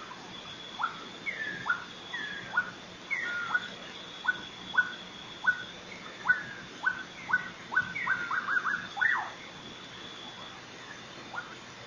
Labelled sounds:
Pauraque (Nyctidromus albicollis)
- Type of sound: calls? song?